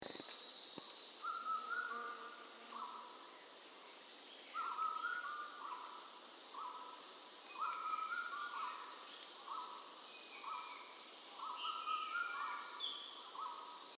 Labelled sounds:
Indian Cuckoo (Cuculus micropterus)
- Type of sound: song
- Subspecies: micropterus
- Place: Doi Inthanon National Park, Km 34.5 Trail, Thailand
- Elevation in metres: 1600
- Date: 2017-04-01 11:18